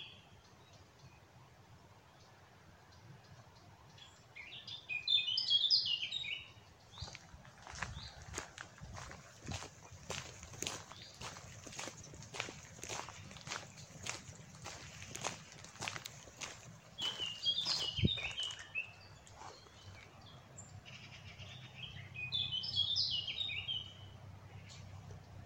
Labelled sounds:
Eurasian Blackcap (Sylvia atricapilla)
- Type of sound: song